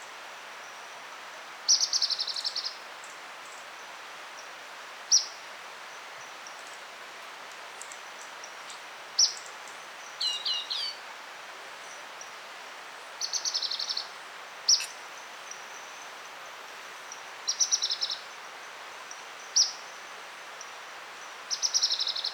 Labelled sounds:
Orange-bellied Euphonia (Euphonia xanthogaster)
- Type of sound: call